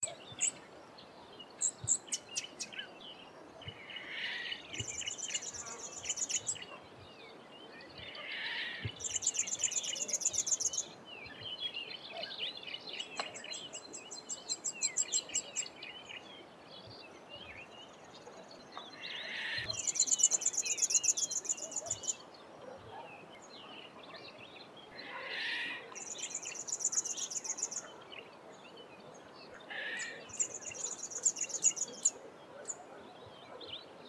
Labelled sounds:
Red-collared Widowbird (Euplectes ardens)
- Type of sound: song
- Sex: male
- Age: adult
- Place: Makana Local Municipality (near Grahamstown), Western District, Eastern Cape, South Africa
- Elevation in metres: 600
- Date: 2020-11-15 07:30
- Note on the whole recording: Male bird seen singing on a bush above the area where the females were feeding on grass in the early morning in late spring